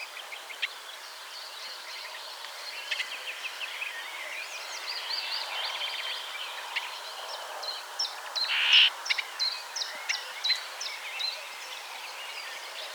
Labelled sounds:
Common Whitethroat (Curruca communis)
- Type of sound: call